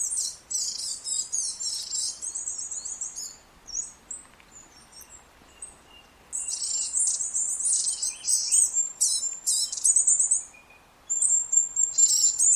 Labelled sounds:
Long-tailed Tit (Aegithalos caudatus)
- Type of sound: call, A small flock of aegithalos caudatus disputing space with cyanistes caeruleus
- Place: Margem do Rio Minho, Vila Nova de Cerveira, Viana do Castelo, Portugal
- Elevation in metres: 0
- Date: 2023-07-08 11:40